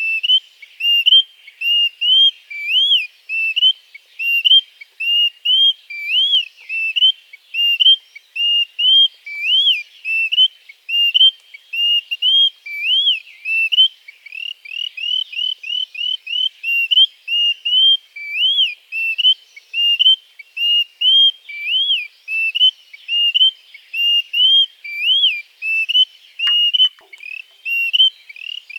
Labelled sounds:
Greater Pewee (Contopus pertinax)
- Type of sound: dawn song